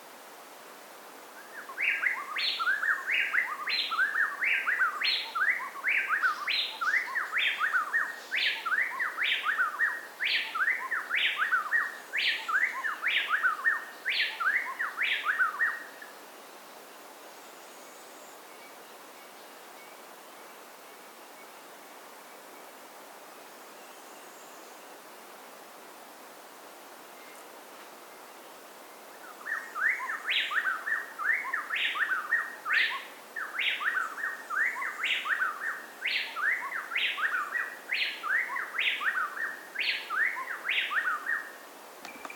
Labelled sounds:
Plain-tailed Wren (Pheugopedius euophrys)
- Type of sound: song
- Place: Reserva Tapichalaca, Zamora Chinchipe, Ecuador
- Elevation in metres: 2500
- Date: 2019-11-15 00:00